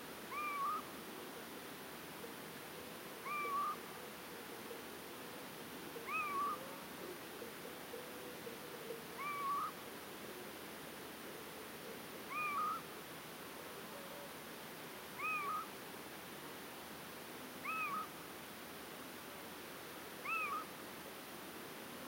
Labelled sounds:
Little Owl (Athene noctua)
- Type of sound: call